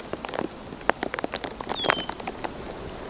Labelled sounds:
European Golden Plover (Pluvialis apricaria)
- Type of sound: nocturnal flight call
- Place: Arrondissement de Vannes (near Sérent), Morbihan, Brittany, France
- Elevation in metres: 60
- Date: 2024-03-13 00:30